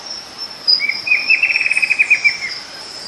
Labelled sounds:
Rufous-margined Antwren (Herpsilochmus rufimarginatus)
- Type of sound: song
- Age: adult
- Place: Joinville, Santa Catarina, Brazil
- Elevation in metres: 180
- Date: 2020-02-12 16:51